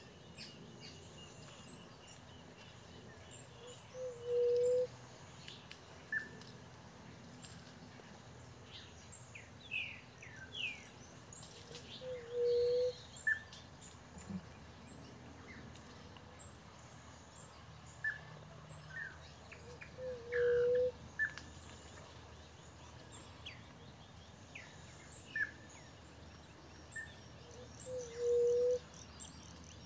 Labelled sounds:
White-tipped Dove (Leptotila verreauxi)
- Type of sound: song
- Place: Piedras, Tolima, Colombia
- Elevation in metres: 650
- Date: 2022-04-17 9:00